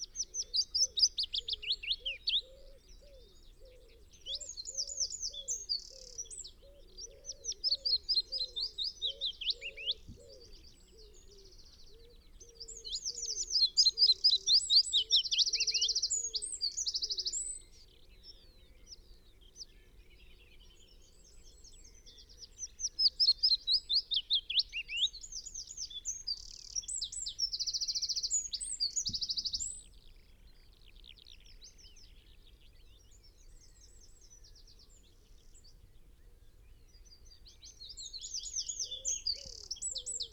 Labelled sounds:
Willow Warbler (Phylloscopus trochilus)
- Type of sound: song